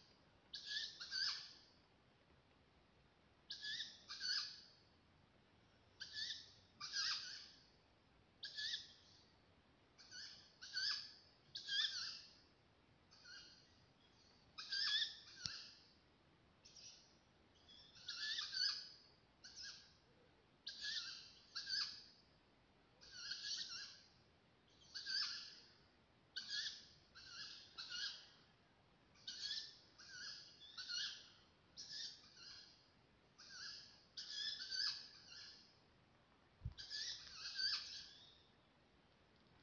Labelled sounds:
Tawny Owl (Strix aluco)
- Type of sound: begging call